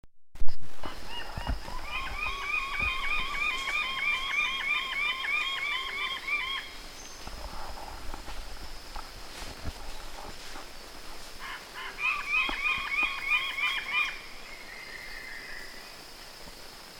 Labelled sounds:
Vogelkop Melidectes (Melidectes leucostephes)
- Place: near German Camp, Syoubri, Arfak Mountains, Indonesia
- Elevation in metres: 2000
- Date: 2022-10-22 06:30